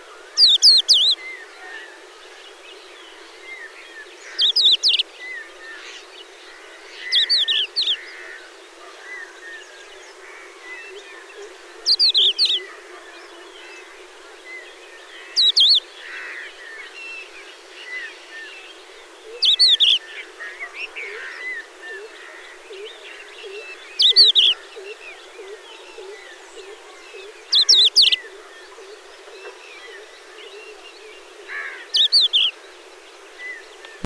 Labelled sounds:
Malabar Lark (Galerida malabarica)
- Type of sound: call